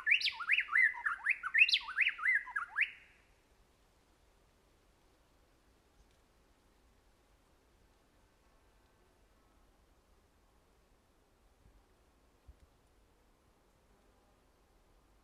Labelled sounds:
Plain-tailed Wren (Pheugopedius euophrys)